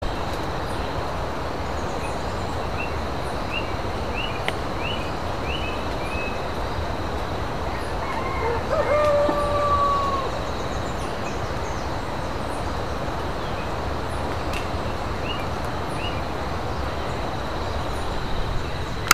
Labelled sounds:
Bright-rumped Attila (Attila spadiceus)
- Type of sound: call
- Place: San Vicente de Chucurí, Santander, Colombia
- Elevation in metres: 1100
- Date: 2017-12-10 06:00